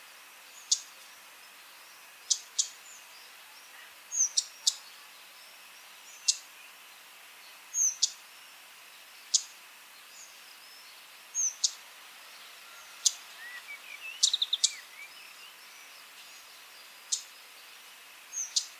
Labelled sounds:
Mediterranean Flycatcher (Muscicapa tyrrhenica)
- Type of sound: call